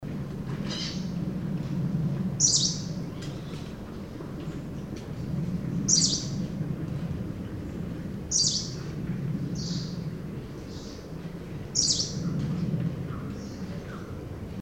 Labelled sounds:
Green Warbler (Phylloscopus nitidus)
- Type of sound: call
- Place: Khotigao, Uttara Kannada, Goa, India
- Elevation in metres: 100
- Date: 2016-01-08 08:00